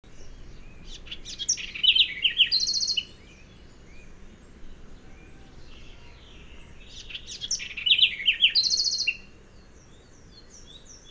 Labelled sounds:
House Wren (Troglodytes aedon)
- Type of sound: call, song
- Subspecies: grenadensis
- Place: Belmont Estates, Saint Patrick, Grenada
- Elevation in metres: 110
- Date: 2018-07-02 06:30